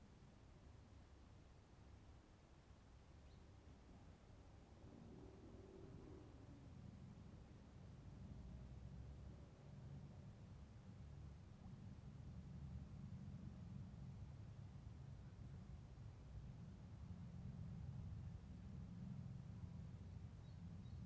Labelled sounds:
Common Chiffchaff (Phylloscopus collybita)